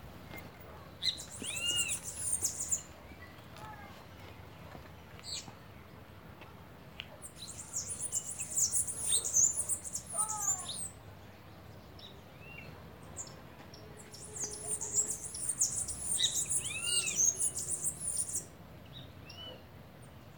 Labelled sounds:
Bananaquit (Coereba flaveola)
- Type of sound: song
- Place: Reserva La Romera, Sabaneta, Antioquia, Colombia
- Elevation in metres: 1900
- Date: 2018-06-01 07:06